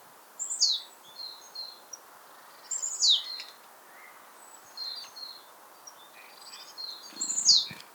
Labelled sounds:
Marsh Tit (Poecile palustris)
- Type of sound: call
- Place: Region Hannover (near Neustadt am Rübenberge), Niedersachsen, Germany
- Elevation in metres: 40
- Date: 2020-02-08 13:37